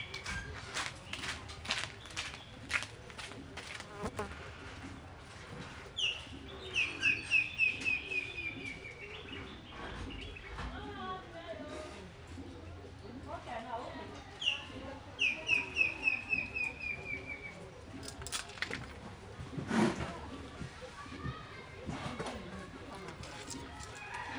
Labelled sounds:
Blue-breasted Kingfisher (Halcyon malimbica)
- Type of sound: song